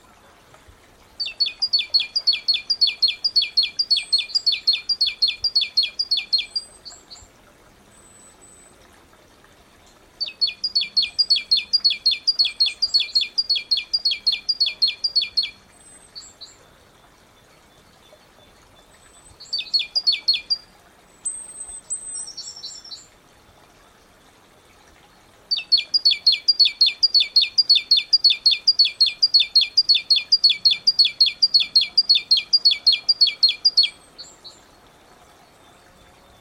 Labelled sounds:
Great Tit (Parus major)
- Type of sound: song
- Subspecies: newtoni
- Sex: male
- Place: Holy Vale, St Mary's, Isles of Scilly, England, United Kingdom
- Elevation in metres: 10
- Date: 2013-02-24 11:42